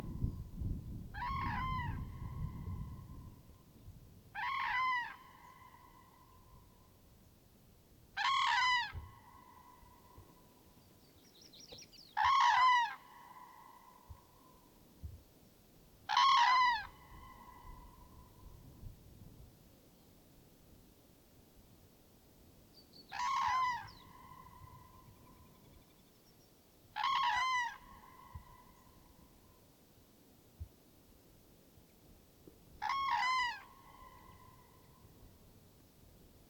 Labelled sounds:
Common Crane (Grus grus)
- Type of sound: call, duet
- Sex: female, male
- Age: adult
- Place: Viborg, Viborg Municipality, Central Denmark Region, Denmark
- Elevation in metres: 30
- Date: 2020-07-23 08:42
- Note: Pair in flight. 6dB high pass filter @ 400Hz